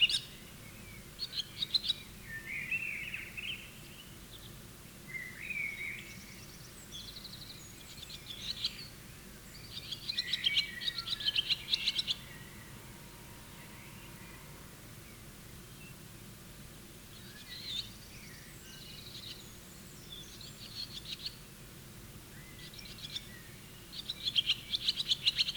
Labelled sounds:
Barn Swallow (Hirundo rustica)
- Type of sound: song